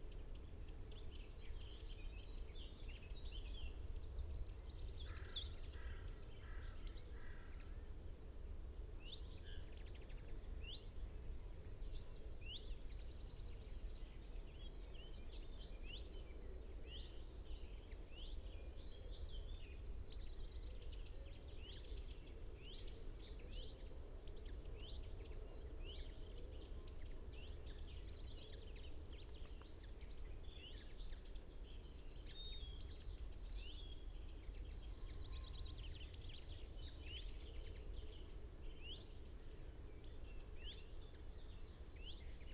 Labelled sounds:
Common Chiffchaff (Phylloscopus collybita)
- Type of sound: song